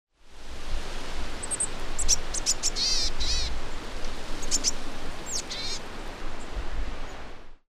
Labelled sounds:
Boreal Chickadee (Poecile hudsonicus)
- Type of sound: call
- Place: United States 2 Stoney Creek Road, Healy, Alaska, United States
- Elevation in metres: 460
- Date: 2011-07-23